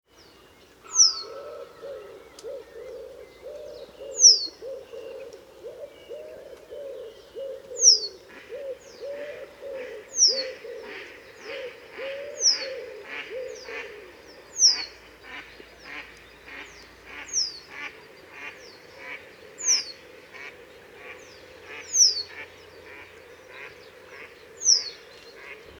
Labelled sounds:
Common Reed Bunting (Emberiza schoeniclus)
- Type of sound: call
- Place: Amperna, Brevik, Västergötland, Sweden
- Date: 2009-04-23